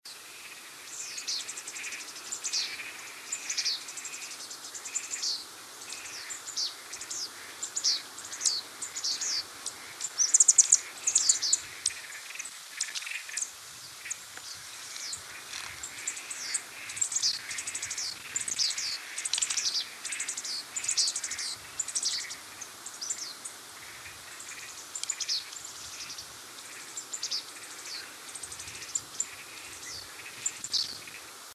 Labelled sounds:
Grassland Yellow Finch (Sicalis luteola)
- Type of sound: call
- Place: Río Chepu, Isla Grande de Chiloé, Ancud, Llanquihue, Los Lagos, Chile
- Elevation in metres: 3
- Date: 2020-02-28 19:40
- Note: DCB 803-6